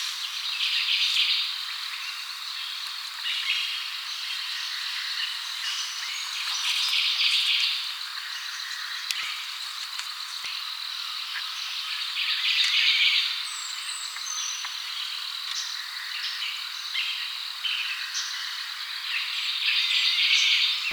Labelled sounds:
Evergreen Forest Warbler (Bradypterus lopezi)
- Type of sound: song
- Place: Vikongwa camp and general area, Ndundulu, Udzungwa Mts, Tanzania
- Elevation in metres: 1385
- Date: 2018-11-02 08:21